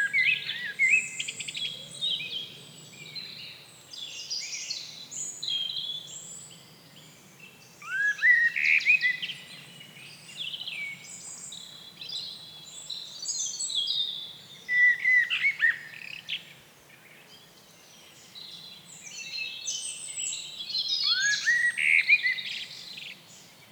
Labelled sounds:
Common Blackbird (Turdus merula)
- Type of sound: song